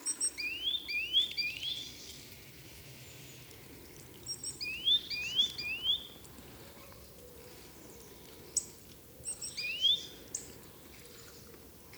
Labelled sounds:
Great Tit (Parus major)
- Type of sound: song
- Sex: male
- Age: adult
- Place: Helgøya, Ringsaker, Hedmark, Norway
- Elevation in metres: 280
- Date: 2023-04-01 14:20